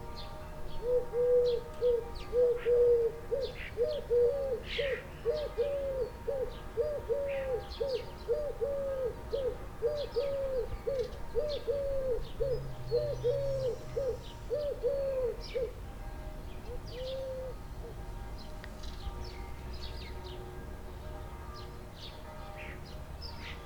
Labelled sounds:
Eurasian Collared Dove (Streptopelia decaocto)
- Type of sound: song